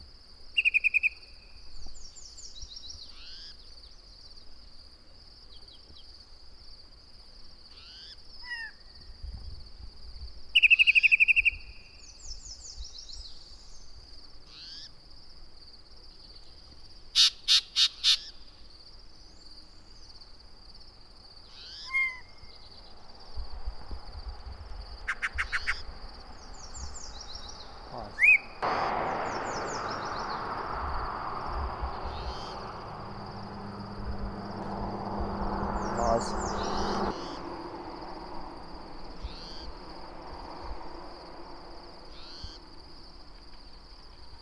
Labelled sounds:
Yellow-breasted Chat (Icteria virens)
- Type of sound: song